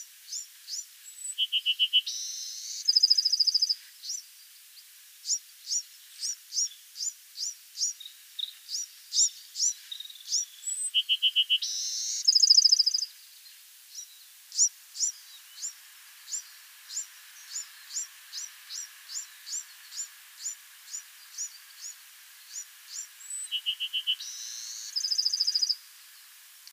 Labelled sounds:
Bewick's Wren (Thryomanes bewickii)
- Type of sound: song